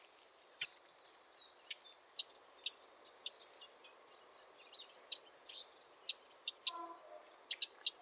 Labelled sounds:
Marsh Warbler (Acrocephalus palustris)
- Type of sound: "tak", call
- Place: Fontainebleau, Seine-et-Marne, Île-de-France, France
- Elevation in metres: 130
- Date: 2020-05-18 06:00